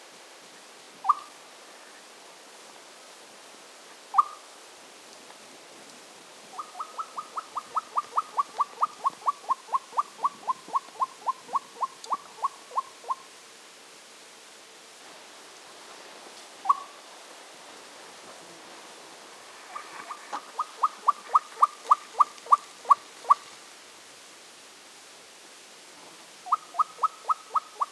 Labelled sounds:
Moustached Turca (Pteroptochos megapodius)
- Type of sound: alarm call, call
- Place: Rio Clarillo, Pirque, Santiago, Chile
- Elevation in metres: 990
- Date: 2022-07-12 14:50
- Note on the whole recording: DCB 848-4